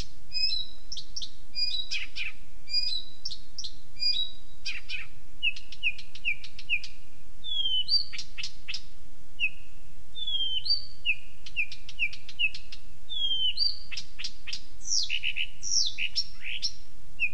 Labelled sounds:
Blyth's Reed Warbler (Acrocephalus dumetorum)
- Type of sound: song